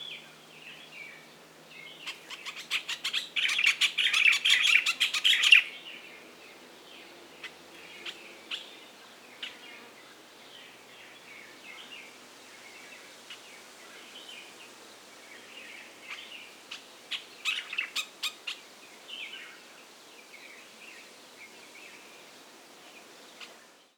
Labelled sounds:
Mauritius Bulbul (Hypsipetes olivaceus)
- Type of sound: song